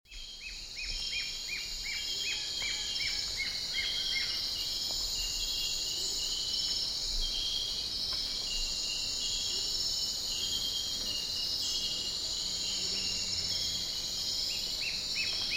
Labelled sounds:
White-flanked Antwren (Myrmotherula axillaris)
- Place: PNN Chiribiquete, cuñaré, Colombia
- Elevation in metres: 350
- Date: 2000-01-11